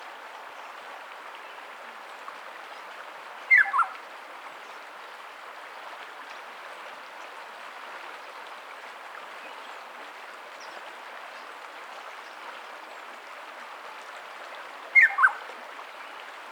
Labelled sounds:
Black-headed Oriole (Oriolus larvatus)
- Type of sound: song
- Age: adult
- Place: Mpala Research Centre Campsite, Laikipia County, Kenya
- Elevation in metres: 1700
- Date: 2022-08-25 17:30